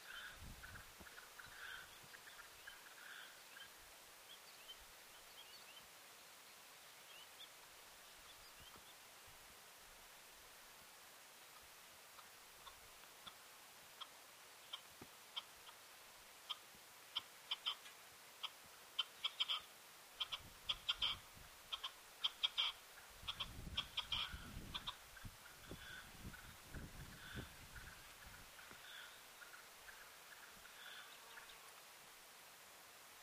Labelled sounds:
Red-legged Partridge (Alectoris rufa)
- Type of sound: song